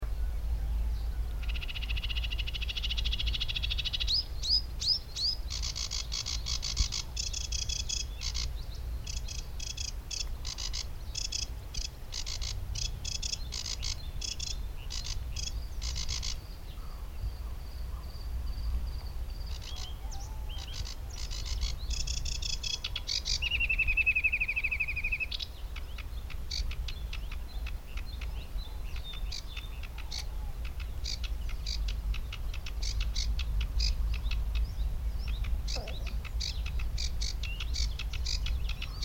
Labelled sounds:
Sedge Warbler (Acrocephalus schoenobaenus)
- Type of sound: call, song
- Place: Polder Bentzin, Peenetal, Mecklenburg-Vorpommern, Germany
- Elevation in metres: 0
- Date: 2017-04-26 05:30